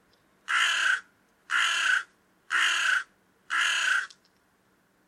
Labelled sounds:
Hooded Crow (Corvus cornix)
- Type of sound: call, food call
- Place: Berlin-Kreuzberg, Germany
- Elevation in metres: 40
- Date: 2022-08-11 08:15